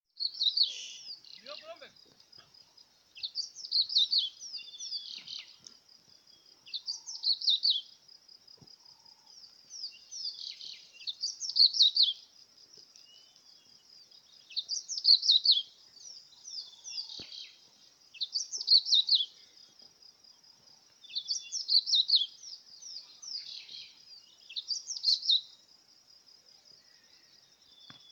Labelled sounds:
Yellow-bellied Eremomela (Eremomela icteropygialis)
- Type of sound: song
- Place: oljoro arusha, Tanzania
- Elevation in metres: 1000
- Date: 2020-02-14
- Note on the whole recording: Habitat:acacia woodland